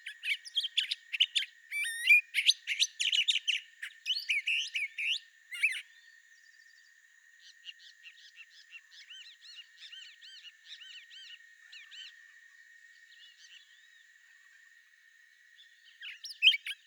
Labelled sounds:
Curve-billed Thrasher (Toxostoma curvirostre)
- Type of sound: song